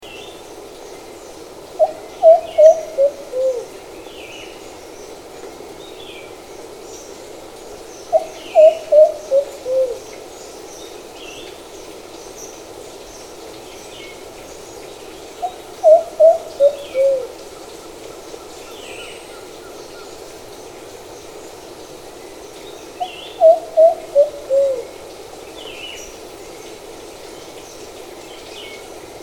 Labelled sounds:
Plumbeous Pigeon (Patagioenas plumbea)
- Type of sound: call, song
- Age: adult
- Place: RPPN Serra Bonita, Camacan-BA, Bahia, Brazil
- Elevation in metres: 800
- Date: 2020-08-02 06:30